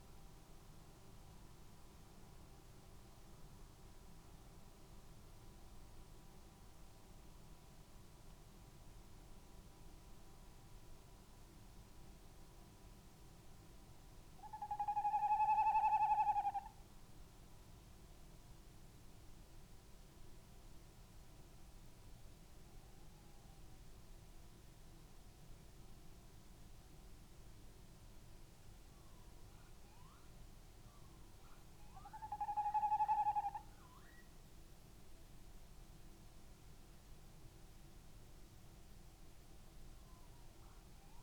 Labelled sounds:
Tawny Owl (Strix aluco)